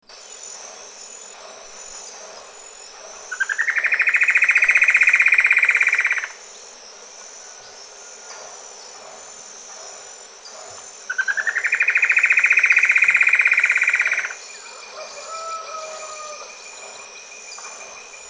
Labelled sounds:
Plumbeous Antbird (Myrmelastes hyperythrus)
- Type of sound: song
- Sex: male
- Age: adult
- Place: Purus River, Boca do Acre, State of Amazonas, Brazil
- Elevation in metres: 150
- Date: 2016-05-18 16:30
- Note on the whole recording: FCF01719 - Fonoteca Casa da Floresta